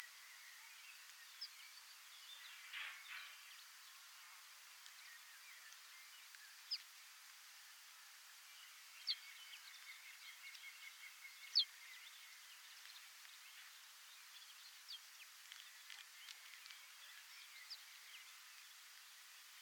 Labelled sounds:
Ortolan Bunting (Emberiza hortulana)
- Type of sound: flight call
- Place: Albussac, Corrèze, Nouvelle-Aquitaine, France
- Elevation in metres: 500
- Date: 2021-04-23 09:41